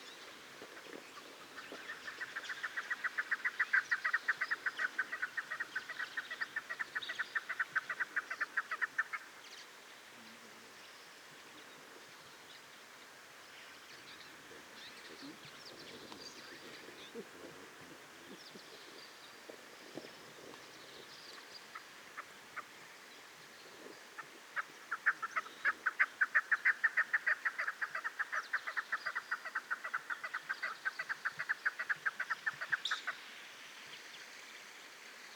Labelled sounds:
Chukar Partridge (Alectoris chukar)
- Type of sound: song
- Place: Chandmani, Khovd, Mongolia
- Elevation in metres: 3400
- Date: 2022-10-02 07:30